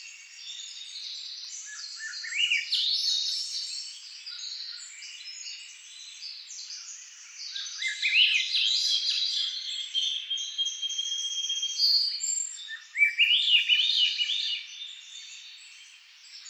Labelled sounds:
Swainson's Thrush (Catharus ustulatus)
- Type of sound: song